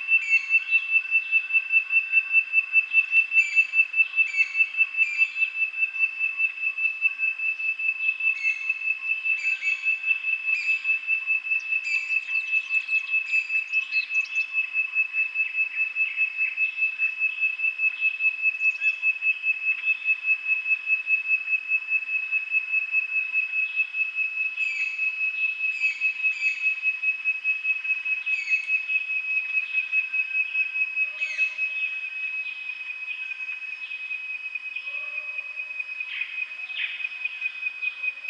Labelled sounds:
Olive-green Camaroptera (Camaroptera chloronota)